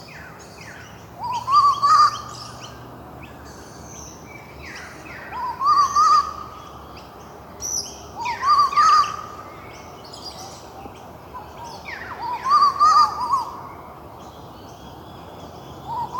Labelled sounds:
Pacific Koel (Eudynamys orientalis)
- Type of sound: call
- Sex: male
- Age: adult
- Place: Aspley, Brisbane City, Queensland, Australia
- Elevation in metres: 30
- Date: 2020-11-21 05:13